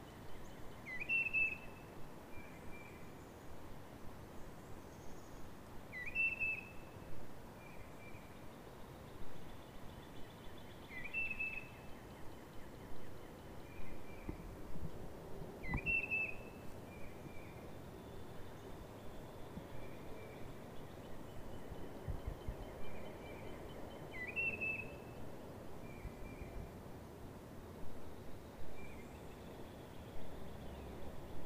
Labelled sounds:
Tufted Titmouse (Baeolophus bicolor)